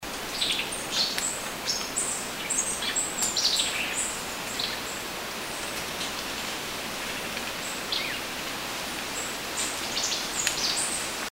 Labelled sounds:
Summer Tanager (Piranga rubra)
- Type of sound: call
- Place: Finca El Pilar, San Cristobal El Bajo, Sacatepequez, Guatemala
- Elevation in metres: 1700
- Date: 2013-03-04 08:00
- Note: Bird calling in open pine-oak woodland